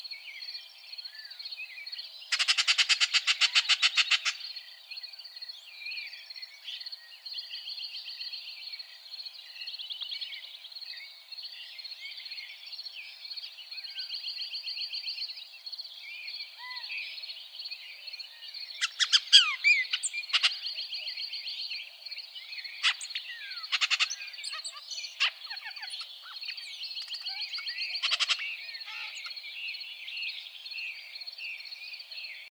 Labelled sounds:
Bullock's Oriole (Icterus bullockii)